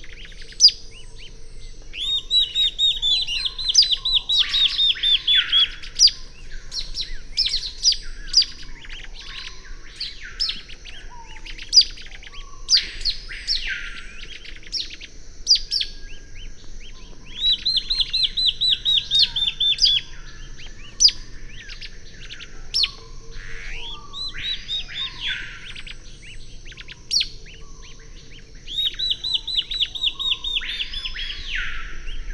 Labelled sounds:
Black-faced Antbird (Myrmoborus myotherinus)